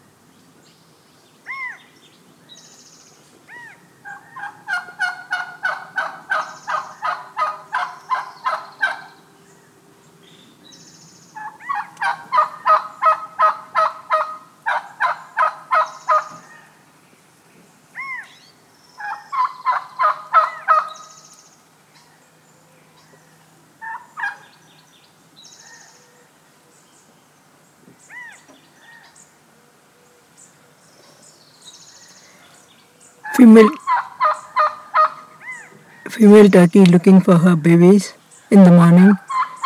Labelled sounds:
Wild Turkey (Meleagris gallopavo)
- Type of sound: call